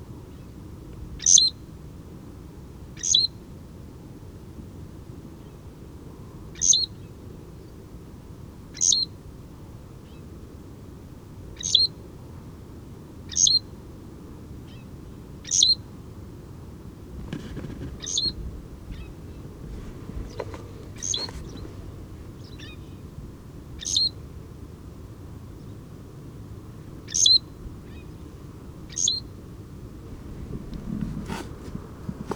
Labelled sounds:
Great Grey Shrike (Lanius excubitor)
- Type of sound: song